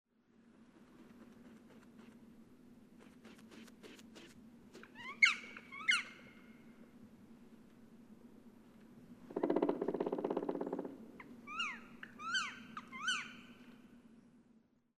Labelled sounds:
Black Woodpecker (Dryocopus martius)
- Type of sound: call, drumming
- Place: Knyszyn Forest (near Cieliczanka), Podlaskie Voivodeship, Poland
- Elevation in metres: 150
- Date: 2016-03-10 07:00